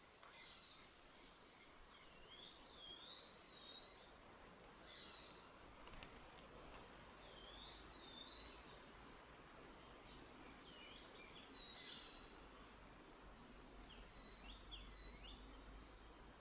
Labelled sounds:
Band-tailed Antwren (Myrmotherula urosticta)
- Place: Itanagra, Bahia, Brazil
- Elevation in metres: 60
- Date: 2021-01-16 15:00